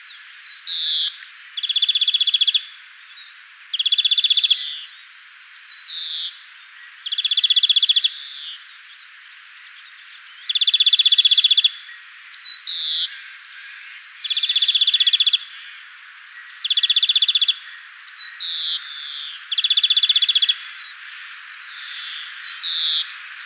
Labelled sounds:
European Greenfinch (Chloris chloris)
- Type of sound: song
- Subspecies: chloris
- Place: Schlosspark Buch, Berlin, Germany
- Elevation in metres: 60
- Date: 2013-03-24 09:04